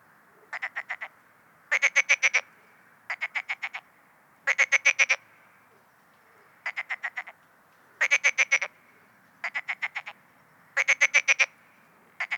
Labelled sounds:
Marsh Frog (Pelophylax ridibundus)
- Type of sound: advertisement call